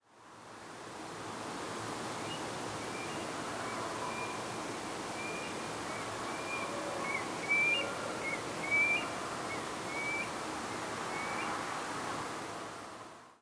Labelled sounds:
Eurasian Stone-curlew (Burhinus oedicnemus)
- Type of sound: nocturnal flight call
- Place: Santa Maria, Mato Santo Espírito(near Tavira), Tavira, Faro, Portugal
- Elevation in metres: 30
- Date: 2020-03-12 00:02